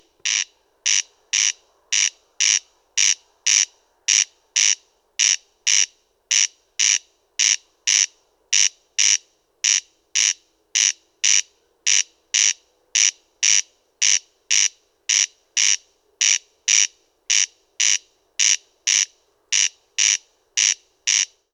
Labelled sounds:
Corn Crake (Crex crex)
- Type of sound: song
- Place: Nene Washes, Cambs., United Kingdom
- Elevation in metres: 0
- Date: 2016-06-18 22:57
- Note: mild filtering to reduce traffic noise calling from rank grass